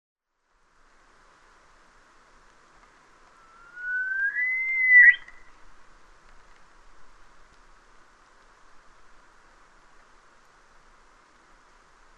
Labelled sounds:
Himalayan Snowcock (Tetraogallus himalayensis)
- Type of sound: song
- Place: Issyk Kul, Kyrgyzstan
- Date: 2023-05-22 12:00